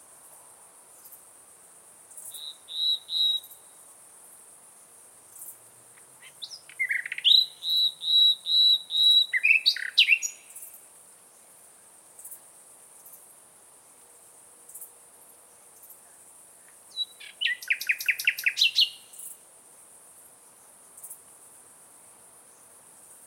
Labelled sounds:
Common Nightingale (Luscinia megarhynchos)
- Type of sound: song